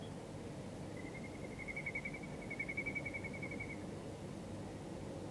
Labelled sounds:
Eurasian Whimbrel (Numenius phaeopus)
- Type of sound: flight call, nocturnal flight call
- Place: Great Britain (near Meppershall), Central Bedfordshire, England, United Kingdom
- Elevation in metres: 70
- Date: 2019-04-25 01:27